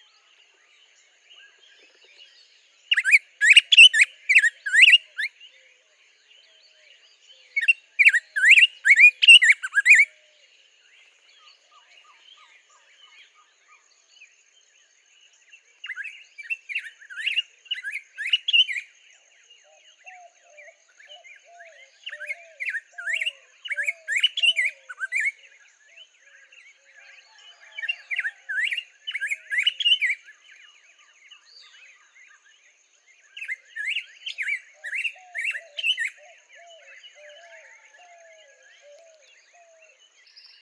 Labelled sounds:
Yellow Grosbeak (Pheucticus chrysopeplus)
- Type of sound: song